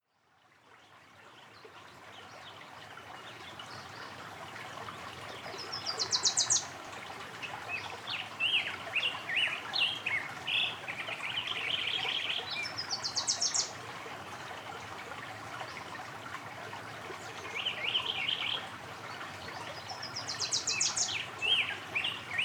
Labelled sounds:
Black-headed Grosbeak (Pheucticus melanocephalus)
- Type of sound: song
- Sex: male
- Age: adult
- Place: Coon Creek Trail, Montana de Oro State Park, California, United States
- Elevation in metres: 50
- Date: 2021-05-02 8:34
- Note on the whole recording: On my hike in I did not see this bird singing, but did see a male singing on my way out in the same location: likely the same bird, and male. Note: first song here is Wilson’s Warbler. I was focused on making soundscapes, but this one was dominated by the BHGR, so I labeled it so. (Sennheiser ME62 x2, stereo bar 4 feet apart, Marantz PMD 661)